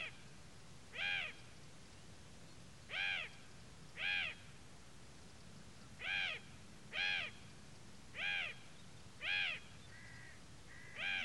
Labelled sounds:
Northern Raven (Corvus corax)
- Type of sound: call